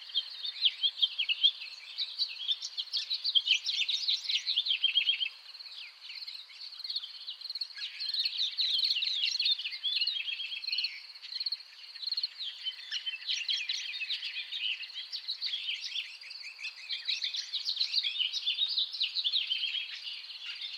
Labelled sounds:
Bullock's Oriole (Icterus bullockii)